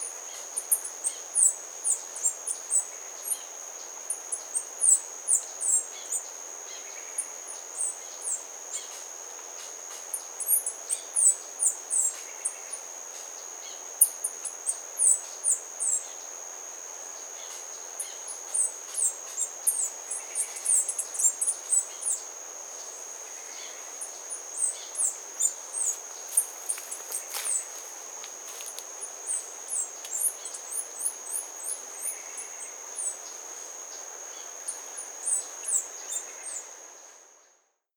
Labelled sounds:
Golden-winged Sparrow (Arremon schlegeli)
- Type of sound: song
- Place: Manaure, Cesar, Colombia
- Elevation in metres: 800
- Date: 2018-12-10 17:00